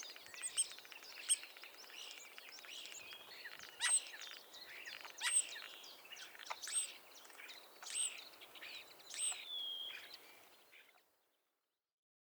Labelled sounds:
Common Starling (Sturnus vulgaris)
- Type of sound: song